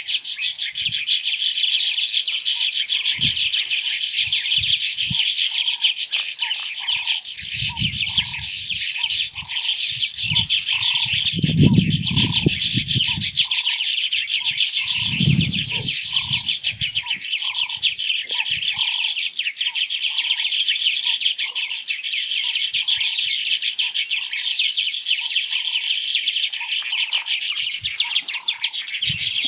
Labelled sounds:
Green-capped Eremomela (Eremomela scotops)
- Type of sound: call